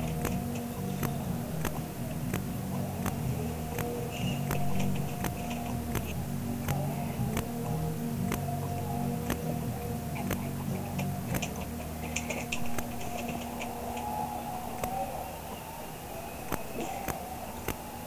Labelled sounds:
Poecilimon inflatus
- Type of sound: calling song